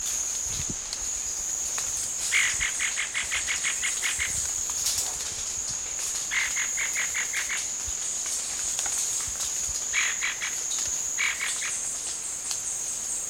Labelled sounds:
Black-crested Antshrike (Sakesphorus canadensis)
- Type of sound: call
- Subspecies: intermedius
- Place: Junglaven area, Amazonas 100 -, Venezuela
- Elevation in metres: 300
- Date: 1993-11-01